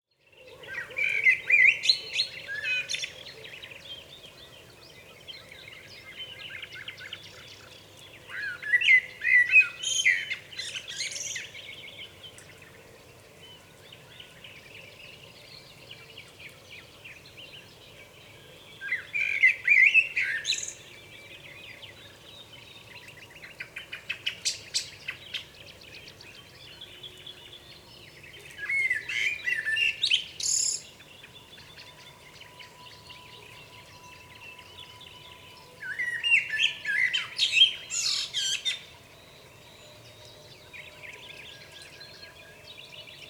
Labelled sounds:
Common Blackbird (Turdus merula)
- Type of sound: song
- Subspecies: aterrimus
- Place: Darkesh, Maneh Va Samalqan, North Khorasan Province, Iran
- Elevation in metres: 1400
- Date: 2022-04-29 19:50